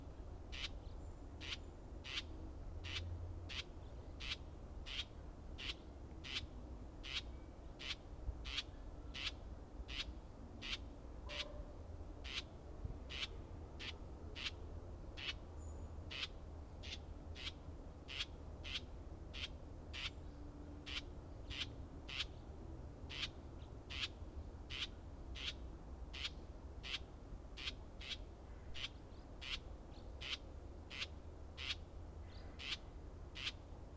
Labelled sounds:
House Wren (Troglodytes aedon)
- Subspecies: chilensis
- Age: adult
- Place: Lota, Concepcion, Bío Bío, Chile
- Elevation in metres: 50
- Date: 2021-06-14 17:39
- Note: Bird was hidden in a tree. I was able to see it through the foliage and it was jumping from one branch to the other vocalizing as in the recording